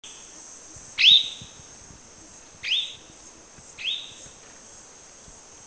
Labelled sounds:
Grey-headed Parakeet (Psittacula finschii)
- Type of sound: flight call
- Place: Mae Ping National Park Amphoe Li, Lamphun, Thailand
- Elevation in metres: 500
- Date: 2014-03-08 17:30
- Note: One bird flying over along Thung Kik Road